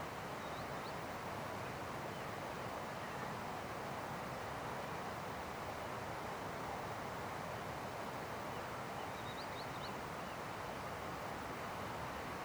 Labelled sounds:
Green Sandpiper (Tringa ochropus)
- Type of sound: flight call, nocturnal flight call
- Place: Ouessant, Finistère, Bretagne, France
- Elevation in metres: 30
- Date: 2020-08-16 01:00